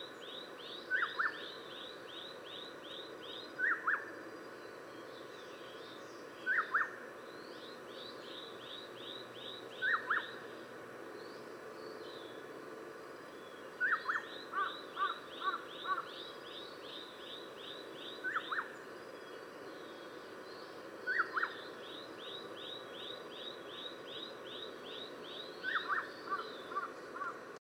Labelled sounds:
Black-necklaced Scimitar Babbler (Erythrogenys erythrocnemis)
- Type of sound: song